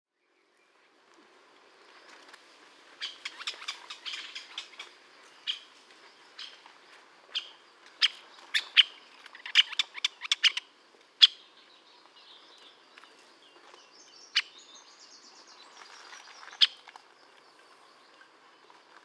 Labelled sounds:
Sind Woodpecker (Dendrocopos assimilis)
- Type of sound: call
- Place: Minab, Hormozgan Province, Iran
- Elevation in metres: 40
- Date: 2017-04-10 15:52